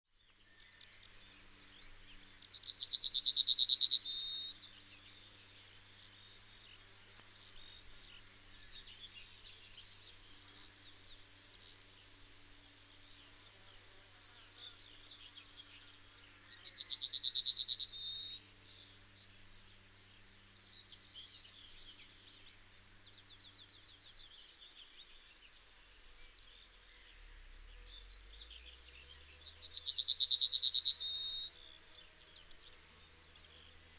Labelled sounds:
Yellowhammer (Emberiza citrinella)
- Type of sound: song
- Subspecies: citrinella
- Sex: male
- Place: Gmina Ełk (near Ełk), ełcki, warmińsko-mazurskie, Poland
- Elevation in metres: 130
- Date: 2016-06-29 16:00